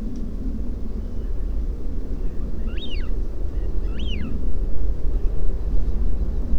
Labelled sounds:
Eurasian Wigeon (Mareca penelope)
- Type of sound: flight call
- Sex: male
- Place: Tacumshin Lake (East End), County Wexford, Ireland
- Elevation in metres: 0
- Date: 2022-12-01 05:30
- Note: Must have flown over the recorder during a nocmig session